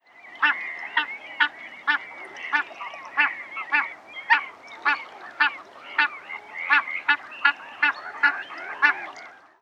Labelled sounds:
Barnacle Goose (Branta leucopsis)
- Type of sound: flight call
- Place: Vitskärsudden, Västerbottens län, Sweden
- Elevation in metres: 0
- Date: 2022-04-19 07:00